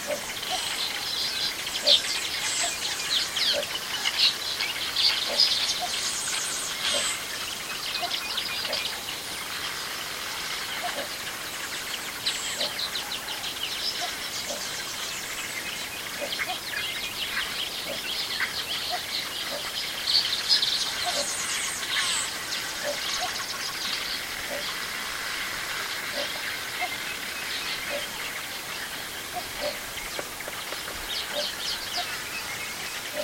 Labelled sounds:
Little Bittern (Ixobrychus minutus)
- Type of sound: call
- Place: Burgersdorp, Drakensberg District, Eastern Cape, South Africa
- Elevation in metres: 1400
- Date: 2017-10-25 08:30